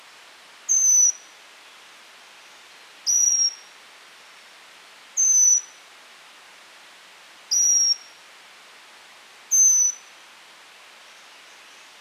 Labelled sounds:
Pygmy Cupwing (Pnoepyga pusilla)
- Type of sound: song
- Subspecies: harterti
- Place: Peninsular Malaysia (near Tanah Rata), Pahang, Malaysia
- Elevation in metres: 1700
- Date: 2023-03-09 08:30